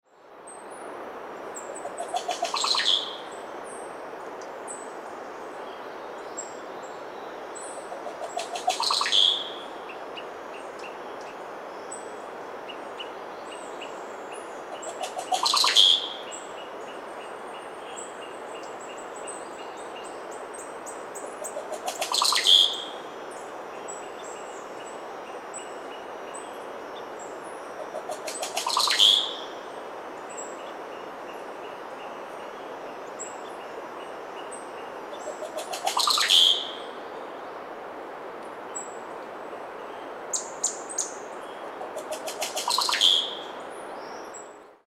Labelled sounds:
Russet-backed Oropendola (Psarocolius angustifrons)
- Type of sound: call, song
- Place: Aguas Calientes, Cuzco, Peru
- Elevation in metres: 2000
- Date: 2016-12-21
- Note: russet-backed in valley?